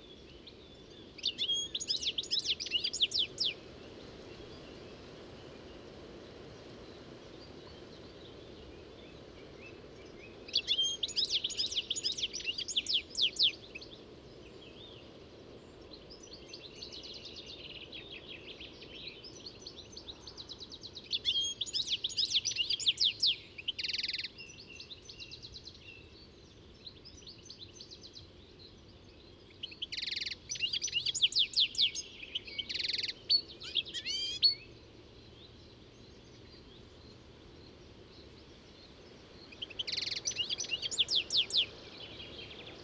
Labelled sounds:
European Goldfinch (Carduelis carduelis)
- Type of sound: song